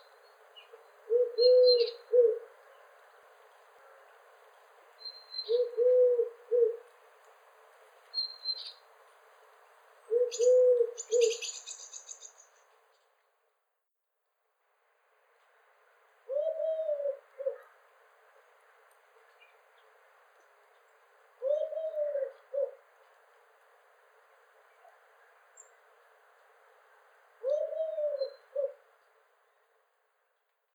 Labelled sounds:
Eurasian Collared Dove (Streptopelia decaocto)
- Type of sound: song